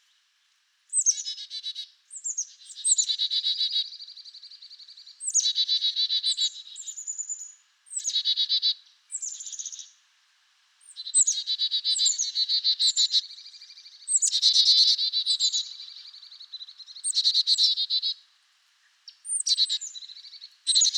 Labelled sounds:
Carolina Chickadee (Poecile carolinensis)
- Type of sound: alarm call